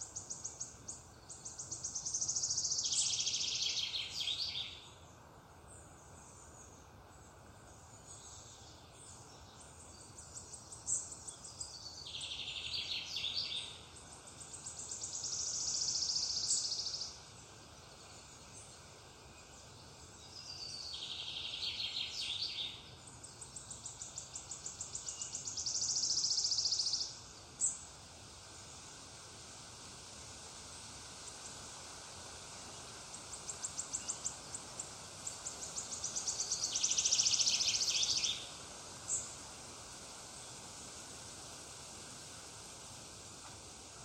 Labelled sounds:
Wood Warbler (Phylloscopus sibilatrix)
- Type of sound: song